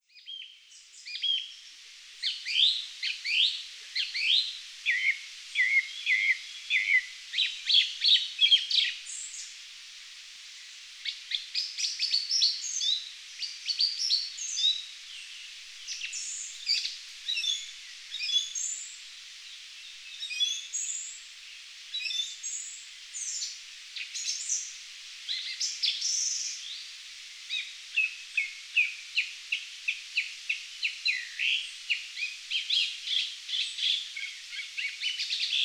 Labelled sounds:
Song Thrush (Turdus philomelos)
- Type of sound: song
- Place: Valmont, Seine-Maritime, Normandie, France
- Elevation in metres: 90
- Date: 2020-06-07 13:21
- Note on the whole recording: Tascam DR05 - Dodotronic AOL parabole. Windy